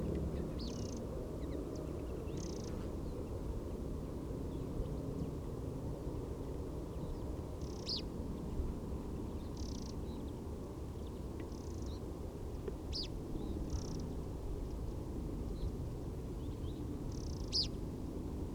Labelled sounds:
Richard's Pipit (Anthus richardi)
- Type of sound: flight call
- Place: Saint-Cyr, Vienne, Nouvelle-Aquitaine, France
- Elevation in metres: 130
- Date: 2016-10-31 10:00
- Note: Migrant bird